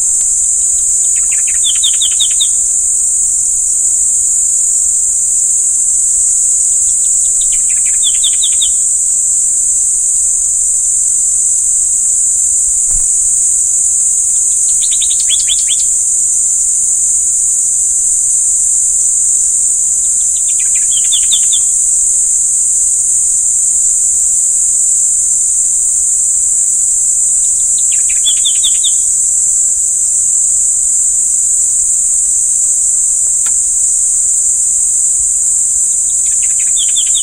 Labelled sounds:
Layard's Warbler (Curruca layardi)
- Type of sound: call